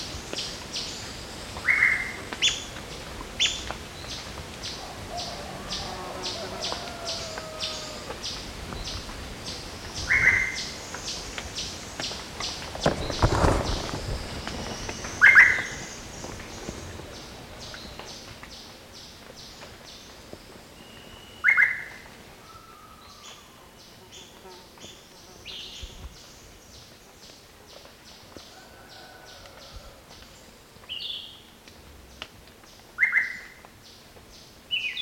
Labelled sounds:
Schwartz's Antthrush (Chamaeza turdina)
- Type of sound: call
- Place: Zona Amortiguación PNN Cueva de los Guacharos, El Diviso, Acevedo, Huila, Colombia
- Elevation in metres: 1950
- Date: 2005-08-17